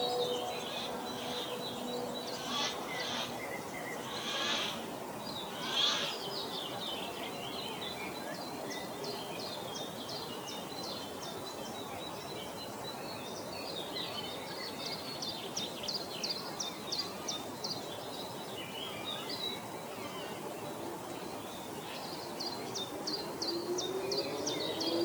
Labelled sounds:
Eurasian Jay (Garrulus glandarius)
- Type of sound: flight call
- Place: Bobingen / Schwettinger -in Bayern, Germany
- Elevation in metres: 500
- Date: 2019-05-16 08:00
- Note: "in spring" -- in the edge of a little heath...in dense bushes and trees - mixed forest and farm fields are 200 m away. -- sound was trapped . ..for 1:45:00 hours, between 07:30 to 09:15 h MEZ. -weather was fine with low wind. Place: (( KUSApoleSum1TRIrePilariIN-nr12Aheath34-02 )) ....(( SANKTU-Hege!! )) recorded with old brave ' Tascam DR 08 ' ...fastened 1 m above ground